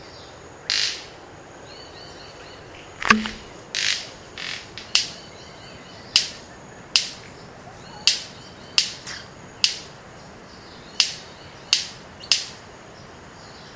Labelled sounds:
White-collared Manakin (Manacus candei)
- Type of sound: call
- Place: Omega Lodge, El Naranjo, La Ceiba, Honduras
- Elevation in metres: 220
- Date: 2017-04-02 07:00